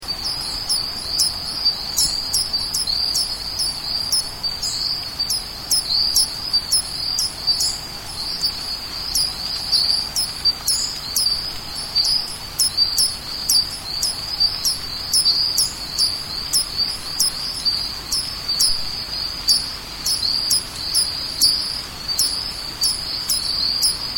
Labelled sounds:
Versicolored Emerald (Chrysuronia versicolor)
- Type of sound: song
- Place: Parque Estadual Intervales, SP, Brazil
- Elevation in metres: 830
- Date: 2005-12-10 18:40